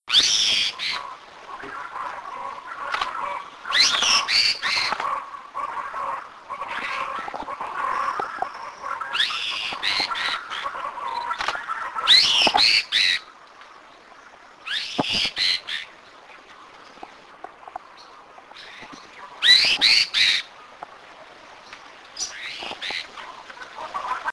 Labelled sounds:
Lesser Kiskadee (Philohydor lictor)
- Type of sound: song
- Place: Los Llanos, Apure, Venezuela
- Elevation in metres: 90
- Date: 2008-02-21 00:00